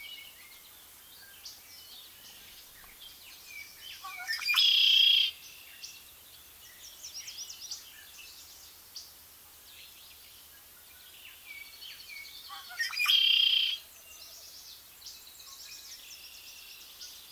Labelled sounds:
Red-winged Blackbird (Agelaius phoeniceus)